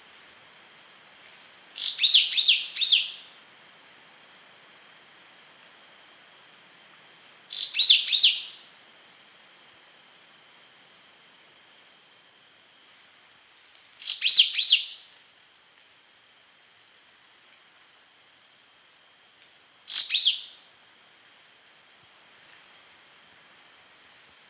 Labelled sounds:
Yellow-green Grosbeak (Caryothraustes canadensis)